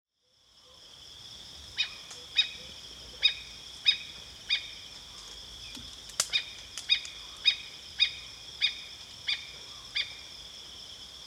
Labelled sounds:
African Wattled Lapwing (Vanellus senegallus)
- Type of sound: call
- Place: Kafue National Park, Zambia
- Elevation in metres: 1100
- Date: 2023-08-21 23:00